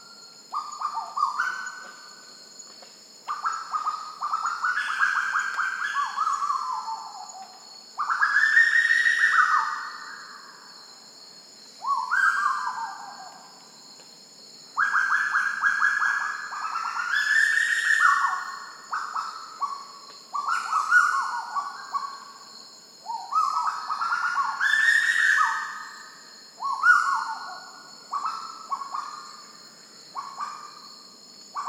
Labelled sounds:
Black-billed Koel (Eudynamys melanorhynchus)
- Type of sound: call